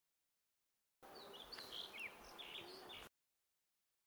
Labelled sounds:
Blue Rock Thrush (Monticola solitarius)
- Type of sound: call, song
- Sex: male, uncertain
- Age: adult
- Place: Comarca de Antequera (near Antequera), Málaga, Andalucía, Spain
- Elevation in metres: 1200
- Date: 2020-10-08 13:30